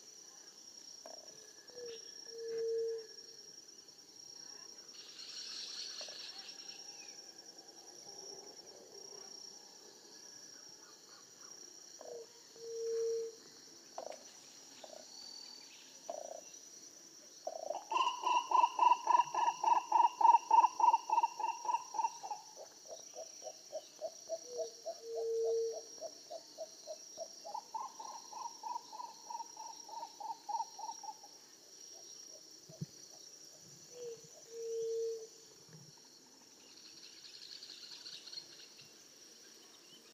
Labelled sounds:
Green Ibis (Mesembrinibis cayennensis)
- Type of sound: call